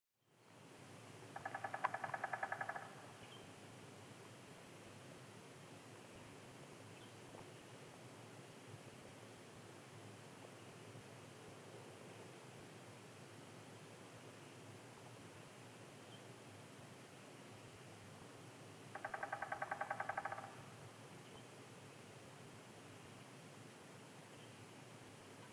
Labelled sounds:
American Three-toed Woodpecker (Picoides dorsalis)
- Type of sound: drumming
- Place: Bethel Ridge Road, WA, United States
- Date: 2012-07-21 19:00
- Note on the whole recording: Same bird as on XC107868